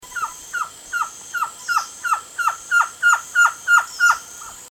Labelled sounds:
Green-backed Trogon (Trogon viridis)
- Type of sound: song
- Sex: male
- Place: San Vicente del Caguán, Caqueta, Colombia
- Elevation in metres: 260
- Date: 2021-02-03 09:30